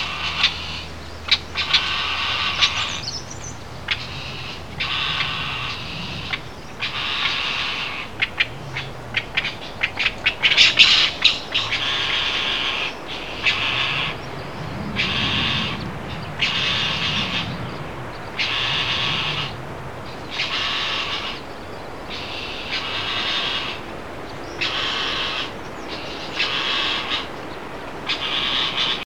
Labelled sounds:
Mountain Bamboo Partridge (Bambusicola fytchii)
- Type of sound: call